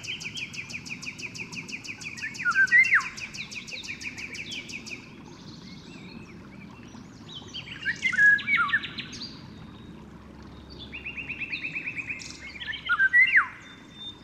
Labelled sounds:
Eurasian Golden Oriole (Oriolus oriolus)
- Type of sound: song